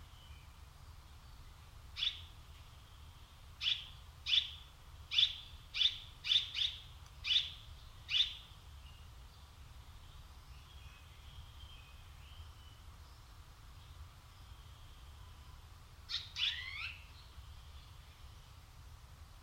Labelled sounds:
Red-rumped Swallow (Cecropis daurica)